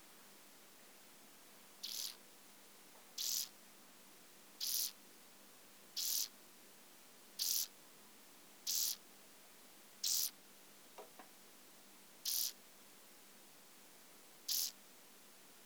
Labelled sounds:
Field Grasshopper (Chorthippus brunneus)
- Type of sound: calling song